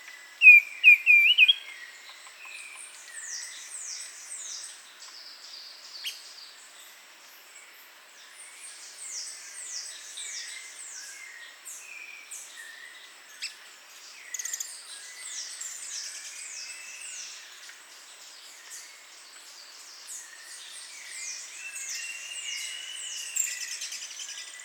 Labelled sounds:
Black-capped Becard (Pachyramphus marginatus)
- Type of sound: song